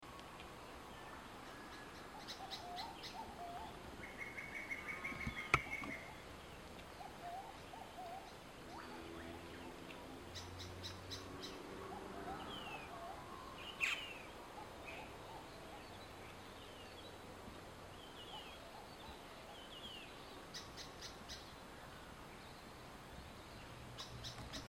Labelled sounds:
White-eared Monarch (Carterornis leucotis)
- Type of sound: call
- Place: Terranora, New South Wales, Australia
- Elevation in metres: 120
- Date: 2014-06-29 08:00
- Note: Two birds calling from trees near a creek